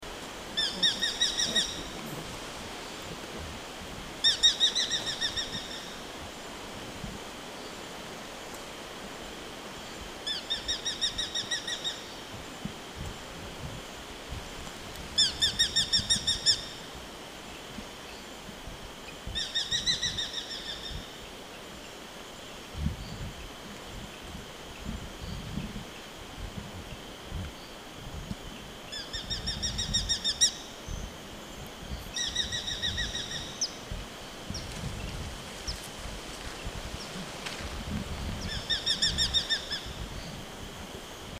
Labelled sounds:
Bat Falcon (Falco rufigularis)
- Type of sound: song
- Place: Fazenda Cupido e Refúgio, Linhares - ES, Brazil
- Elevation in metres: 40
- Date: 2009-06-26 16:00